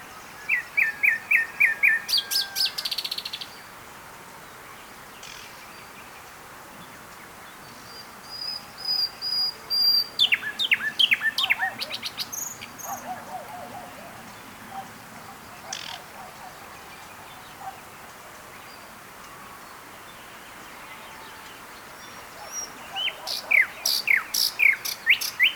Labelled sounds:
Common Nightingale (Luscinia megarhynchos)